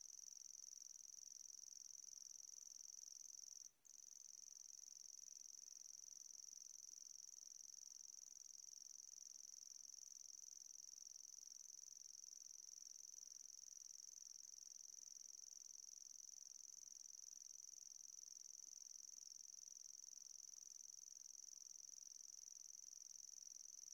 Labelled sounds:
Common Grasshopper Warbler (Locustella naevia)
- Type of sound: song